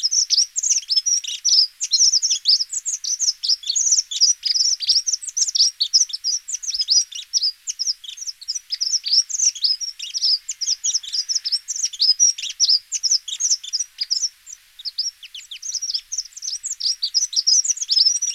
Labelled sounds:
Moustached Flowerpiercer (Diglossa mystacalis)
- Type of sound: song